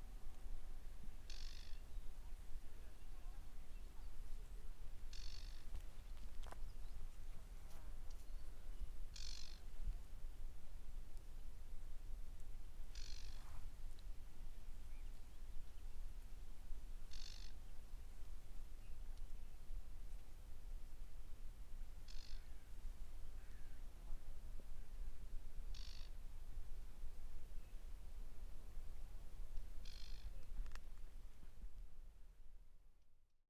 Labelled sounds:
Blyth's Reed Warbler (Acrocephalus dumetorum)
- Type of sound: call